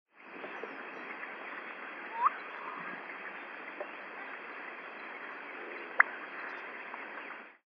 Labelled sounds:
Black-bellied Bustard (Lissotis melanogaster)
- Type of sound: call
- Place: Mutinondo Wilderness area, Northern Province, Zambia
- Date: 2017-12-13 06:15